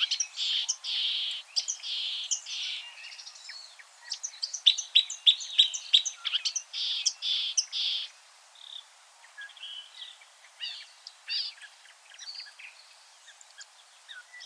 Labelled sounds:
Marsh Warbler (Acrocephalus palustris)
- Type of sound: song